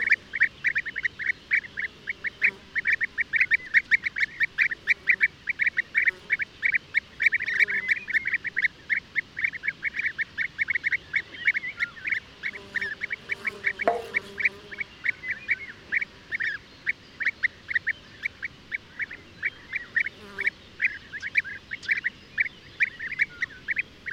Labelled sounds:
European Bee-eater (Merops apiaster)
- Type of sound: song